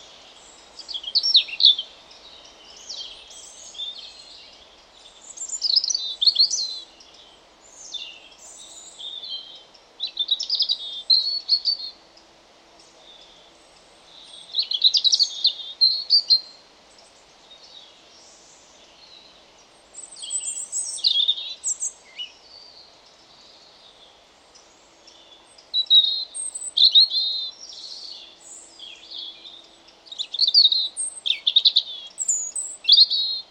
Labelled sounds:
European Robin (Erithacus rubecula)
- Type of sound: song